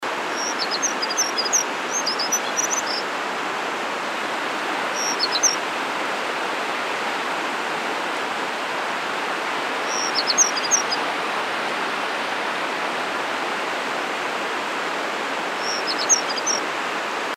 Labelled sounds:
Plumbeous Water Redstart (Phoenicurus fuliginosus)
- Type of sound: song
- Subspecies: fuliginosus
- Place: Paro Chuu, Bhutan
- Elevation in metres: 2400
- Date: 2012-11-02 14:00
- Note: River noise filtered